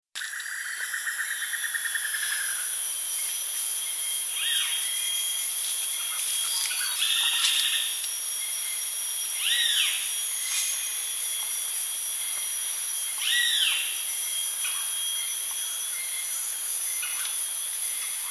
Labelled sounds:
Banded Broadbill (Eurylaimus javanicus)
- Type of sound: call, duet?, song
- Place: Taman Negara National Park, Malaysia
- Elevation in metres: 110
- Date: 2005-03-13 11:29